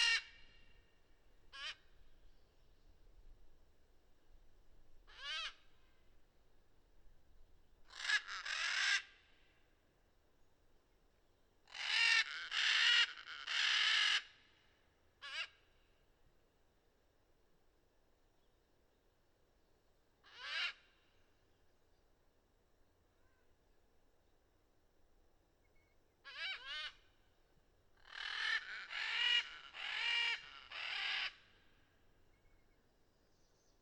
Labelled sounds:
Military Macaw (Ara militaris)
- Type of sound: call